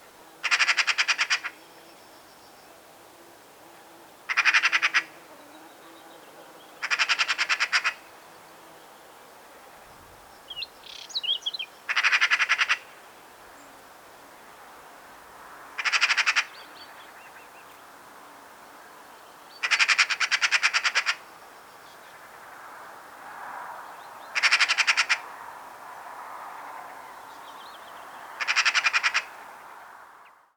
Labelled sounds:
Eurasian Magpie (Pica pica)
- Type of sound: song